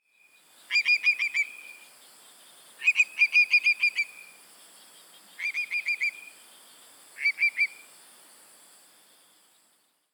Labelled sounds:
Eurasian Whimbrel (Numenius phaeopus)
- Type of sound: flight call
- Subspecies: variegatus
- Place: Pha Pong, Bolikhamsai, Laos
- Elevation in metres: 150
- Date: 2023-09-03 18:15